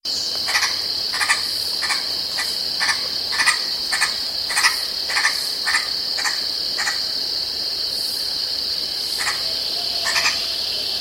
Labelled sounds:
Lettered Aracari (Pteroglossus inscriptus)
- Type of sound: call
- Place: Rosário Oeste, Mato Grosso, Brazil
- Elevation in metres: 200
- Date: 2013-11-27 10:00